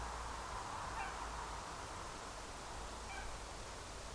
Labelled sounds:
Eurasian Coot (Fulica atra)
- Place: Arrondissement de Poitiers (near Liniers), Vienne, Nouvelle-Aquitaine, France
- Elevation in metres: 130
- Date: 2022-03-22 23:30